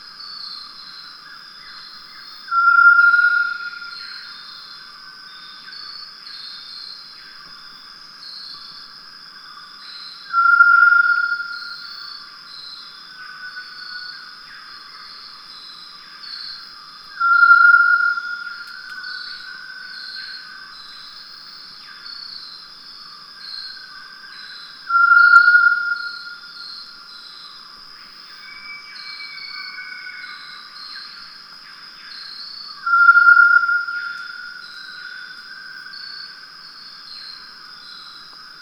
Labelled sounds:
Solitary Tinamou (Tinamus solitarius)
- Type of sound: song